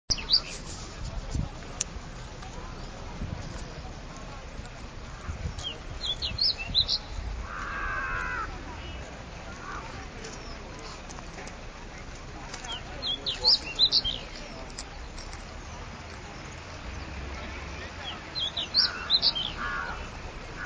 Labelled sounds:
Pied Bush Chat (Saxicola caprata)
- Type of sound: song
- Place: Somanahalli, Bangalore Urban, Karnataka, India
- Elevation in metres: 750
- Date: 2015-03-28 08:30